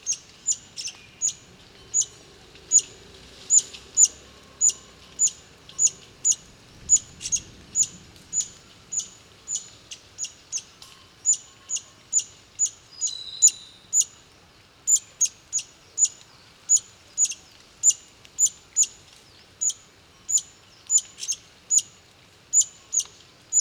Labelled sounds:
Streaked Laughingthrush (Trochalopteron lineatum)
- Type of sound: call